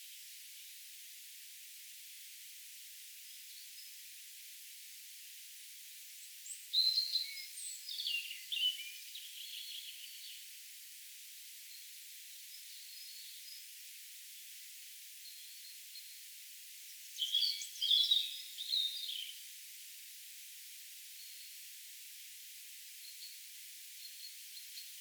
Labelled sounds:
European Robin (Erithacus rubecula)
- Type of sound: song